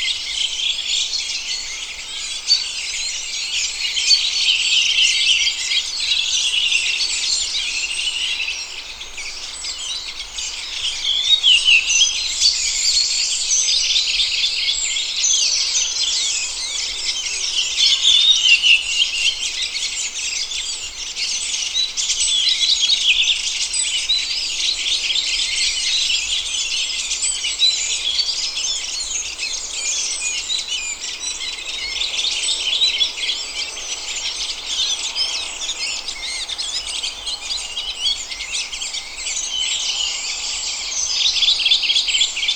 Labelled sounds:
Redwing (Turdus iliacus)
- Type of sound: call